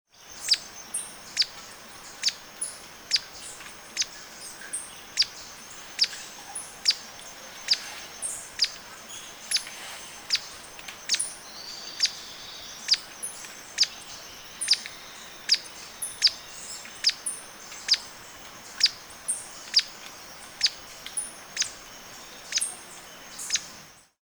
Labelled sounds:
Green-crowned Brilliant (Heliodoxa jacula)
- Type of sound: call
- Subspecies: jamersoni
- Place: Milpe, Pichincha, Ecuador
- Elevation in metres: 1100
- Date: 2012-01-19 14:30
- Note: Natural vocalization. Male perched beside feeders